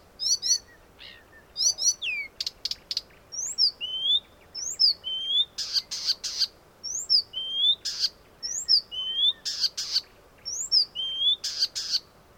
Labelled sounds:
Blyth's Reed Warbler (Acrocephalus dumetorum)
- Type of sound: song